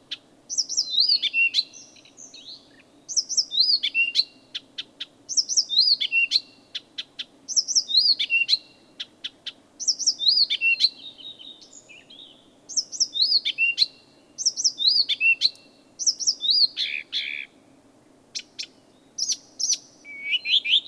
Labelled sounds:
Blyth's Reed Warbler (Acrocephalus dumetorum)